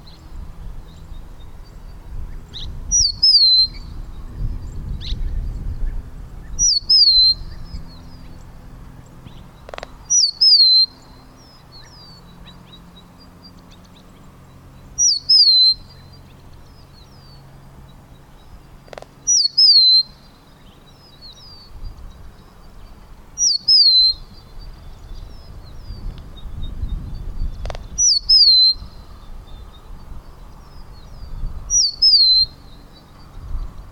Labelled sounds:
Rufous-naped Lark (Mirafra africana)
- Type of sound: call